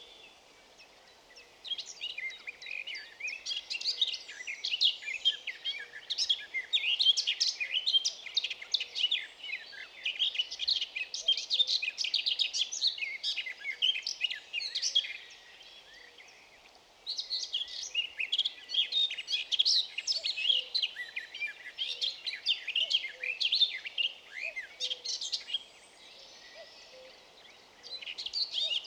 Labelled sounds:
Garden Warbler (Sylvia borin)
- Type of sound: song